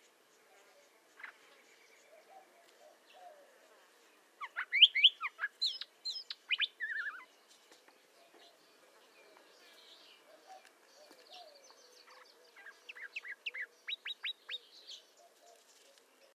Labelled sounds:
Curve-billed Thrasher (Toxostoma curvirostre)